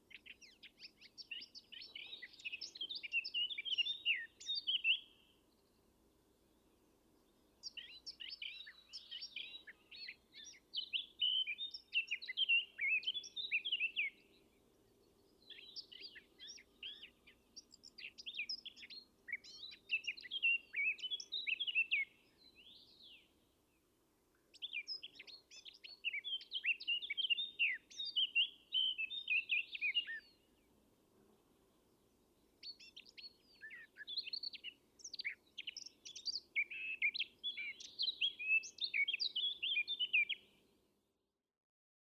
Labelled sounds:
Eurasian Blackcap (Sylvia atricapilla)
- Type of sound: song